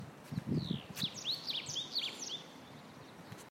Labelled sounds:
House Bunting (Emberiza sahari)
- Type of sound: song
- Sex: male
- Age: adult
- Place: El Jadida, Casablanca-Settat, Morocco
- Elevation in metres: 160
- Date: 2020-04-17 12:30